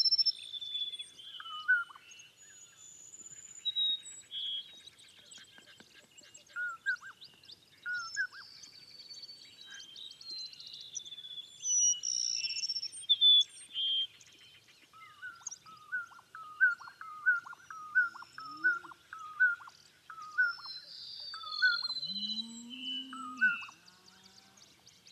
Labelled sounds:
Cassin's Sparrow (Peucaea cassinii)
- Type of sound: song